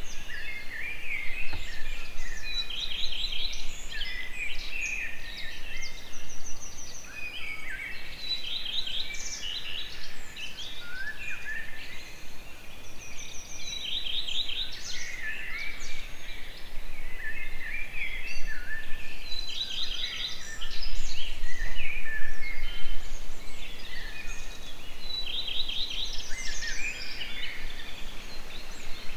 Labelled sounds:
Common Redstart (Phoenicurus phoenicurus)
- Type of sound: song